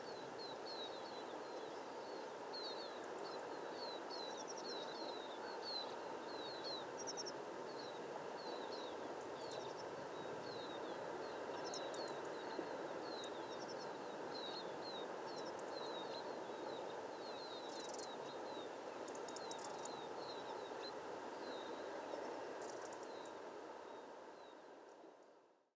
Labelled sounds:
Eurasian Siskin (Spinus spinus)